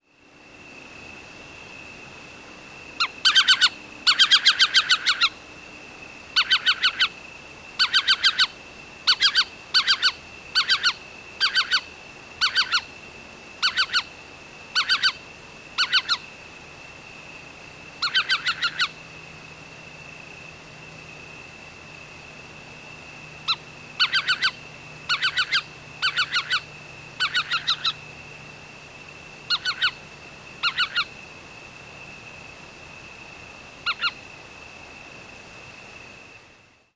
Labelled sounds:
Little Owl (Athene noctua)
- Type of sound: call
- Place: Marjal dels Moros (Sagunt), Valencia, Comunidad Valenciana, Spain
- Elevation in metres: 0
- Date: 2020-06-11 01:20
- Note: Entorno de campos abandonados en el perímetro del marjal